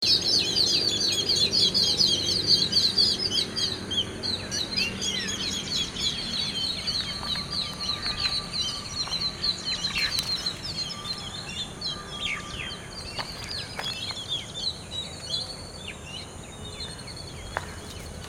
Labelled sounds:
Yellow-billed Babbler (Argya affinis)
- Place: Manipal, Udupi, Karnataka 100 song, flock of, India
- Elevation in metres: 10
- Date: 2018-07-12 08:00